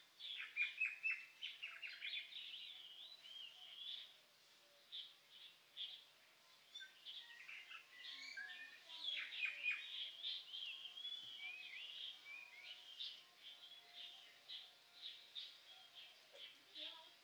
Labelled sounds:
Chinese Blackbird (Turdus mandarinus)
- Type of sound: song